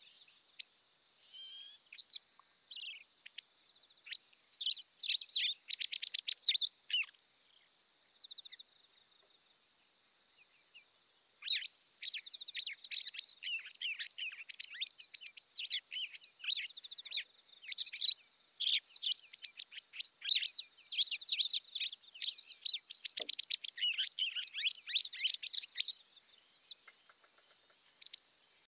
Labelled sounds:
White Wagtail (Motacilla alba)
- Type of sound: song